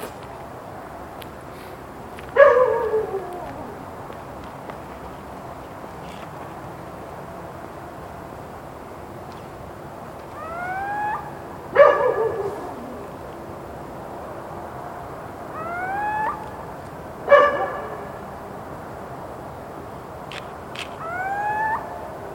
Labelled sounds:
Little Owl (Athene noctua)
- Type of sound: call